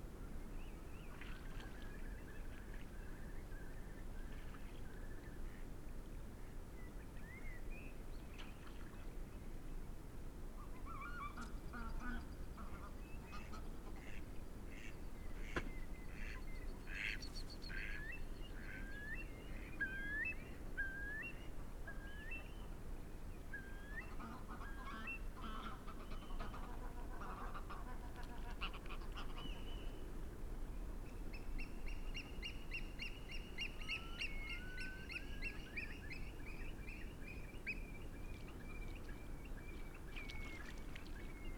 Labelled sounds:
Greylag Goose (Anser anser)
- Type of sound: call